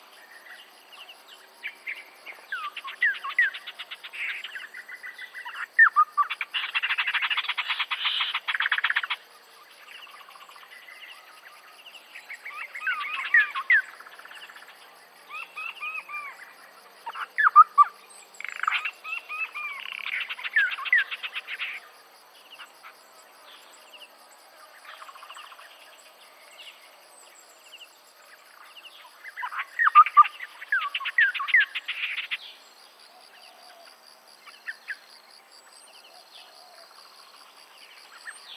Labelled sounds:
Bold-striped Tit-Babbler (Mixornis bornensis)